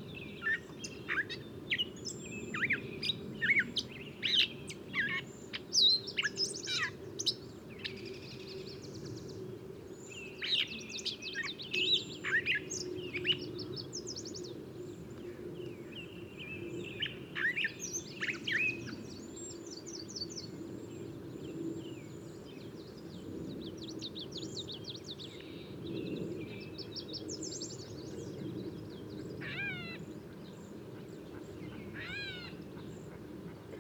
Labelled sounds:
Grey Catbird (Dumetella carolinensis)
- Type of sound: song